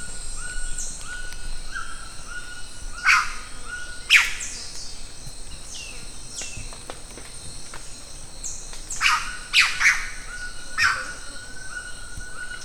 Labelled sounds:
Red-rumped Cacique (Cacicus haemorrhous)
- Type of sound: song